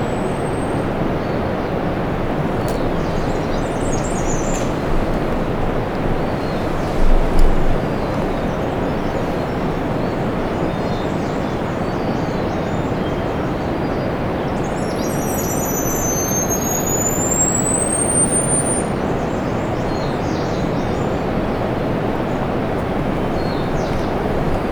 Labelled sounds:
Barred Fruiteater (Pipreola arcuata)
- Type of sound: song